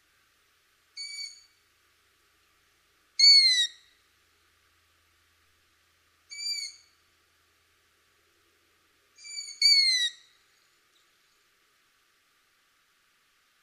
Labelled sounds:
Long-eared Owl (Asio otus)
- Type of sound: calls from juvenile